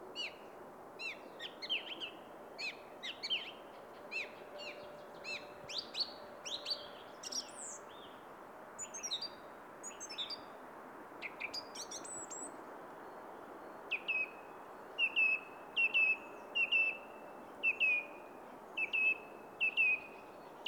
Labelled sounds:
Song Thrush (Turdus philomelos)
- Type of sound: song